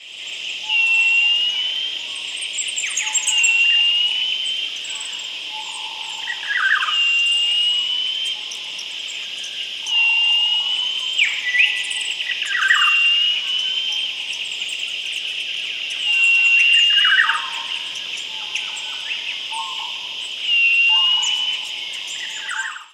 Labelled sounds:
Diamond Firetail (Stagonopleura guttata)
- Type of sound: call
- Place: Genowlan Rd, Glen Alice, New South Wales, Australia
- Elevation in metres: 320
- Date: 2013-12-25 09:00